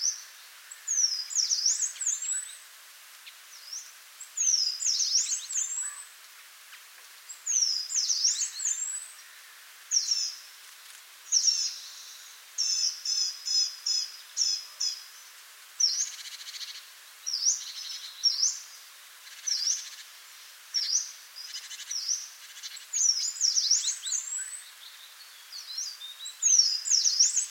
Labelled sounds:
Yellow-browed Warbler (Phylloscopus inornatus)